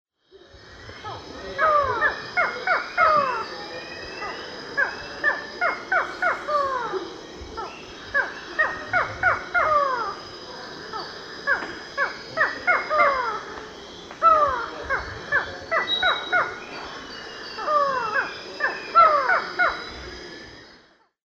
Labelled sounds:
Lined Forest Falcon (Micrastur gilvicollis)
- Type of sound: duet
- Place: Orellana: 'Tiputini Biodiversity Station', Ecuador
- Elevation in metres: 235